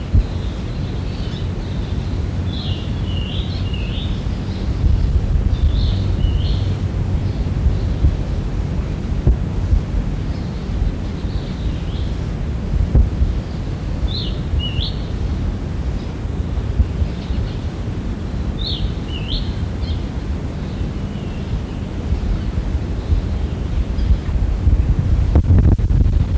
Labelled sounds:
Micronesian Myzomela (Myzomela rubratra)
- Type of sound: dawn chorus
- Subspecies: rubratra
- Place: Pacific Tree Lodge, Mangroves, Kosrae, Federated States of Micronesia, Micronesia
- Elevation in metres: 5
- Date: 2008-10-08 5:30